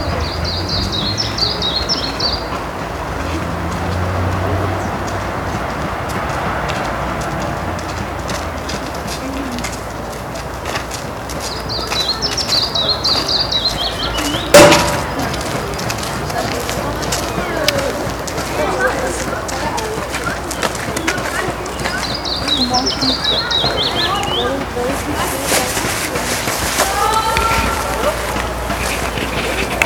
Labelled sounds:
Willow Warbler (Phylloscopus trochilus)
- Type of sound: song